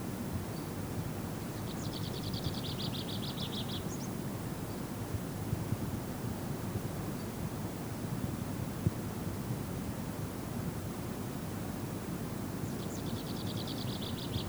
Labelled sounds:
Greenish Yellow Finch (Sicalis olivascens)
- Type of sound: song